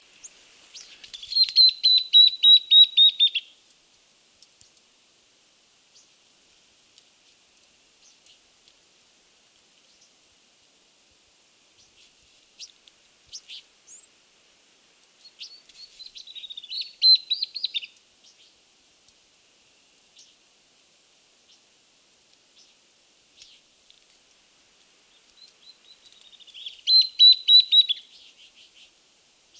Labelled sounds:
Line-cheeked Spinetail (Cranioleuca antisiensis)
- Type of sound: song
- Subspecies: baroni
- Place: Llanganuco lake area, Ancash, Peru
- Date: 2008-07-24 07:00
- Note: ID certainty 100%. (Archiv. tape 531 side A track 93 seq. A)